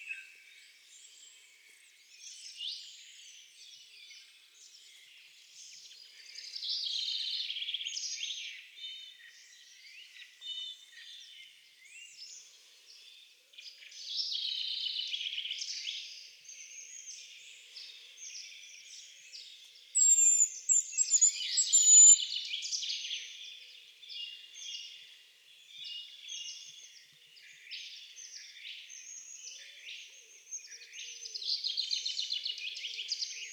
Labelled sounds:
Hazel Grouse (Tetrastes bonasia)
- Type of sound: song